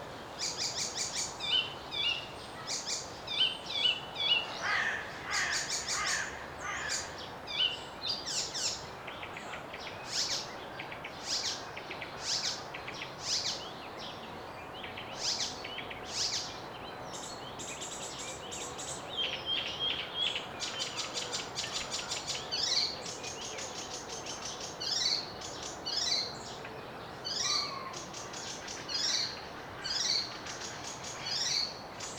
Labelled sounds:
Icterine Warbler (Hippolais icterina)
- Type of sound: song